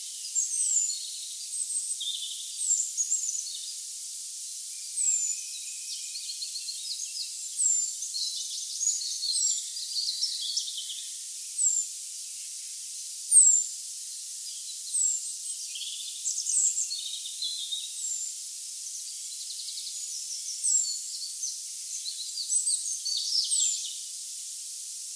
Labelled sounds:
European Robin (Erithacus rubecula)
- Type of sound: alarm call